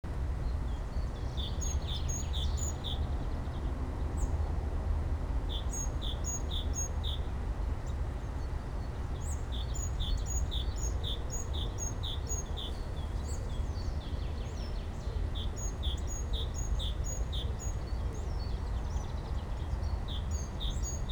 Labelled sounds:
Great Tit (Parus major)
- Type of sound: song
- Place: Simferopol, Ukraine
- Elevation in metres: 260
- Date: 2019-03-13 10:00